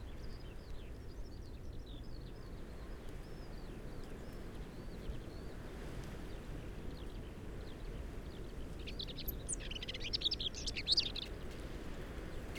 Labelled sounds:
Lesser Whitethroat (Curruca curruca)
- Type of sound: song